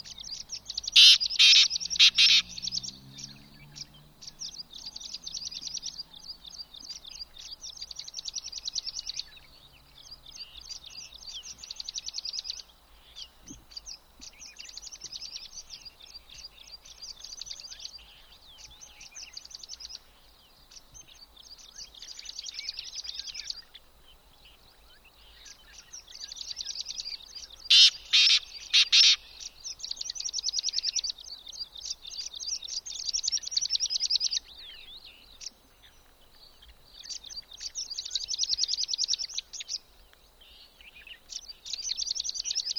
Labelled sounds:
Black Francolin (Francolinus francolinus)
- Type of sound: call
- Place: Corbett NP, Uttaranchal, India
- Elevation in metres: 600